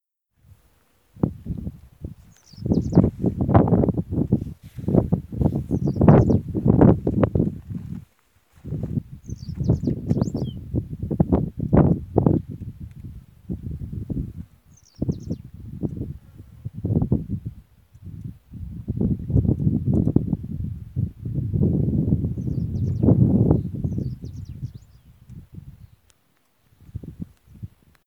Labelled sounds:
Correndera Pipit (Anthus correndera)
- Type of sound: call
- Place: Parque Nacional El Condorito (Pampa de Achala), Cordoba, Argentina
- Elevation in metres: 1300
- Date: 2016-12-14 11:30
- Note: Recorded on the trail from the northeast section of PN Quebrada del Condorito to the quebrada. Pipits were common along this trail in the high elevation grassland, but difficult to identify. They were singing and doing flight displays frequently. My impression was that all of the pipits we saw were the same species but I am not sure. Based on the flight songs given by similar pipits at the park, I think it's a Hellmayr's Pipit, but I am not sure and have little experience identifying South American pipits. Grabado en el sendero desde la parte noreste de PN Quebrada del Condorito hasta la quebrada. Los Anthus eran comunes a lo largo de este sendero en la pradera de alta elevación, pero difícil de identificar. Estaban cantando y haciendo exhibiciones de vuelo con frecuencia. Mi impresión fue que todos los Anthus que vimos eran la misma especie, pero no estoy seguro. Basándome en las canciones de vuelo dadas por Anthus similares en el parque, creo que es un Anthus hellmayri, pero no estoy seguro y tengo poca experiencia identificando Anthus sudamericanos